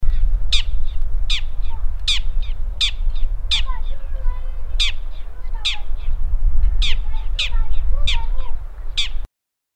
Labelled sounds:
Grey-backed Shrike (Lanius tephronotus)
- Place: Phobjikha, Bhutan
- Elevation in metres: 2400
- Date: 2010-01-05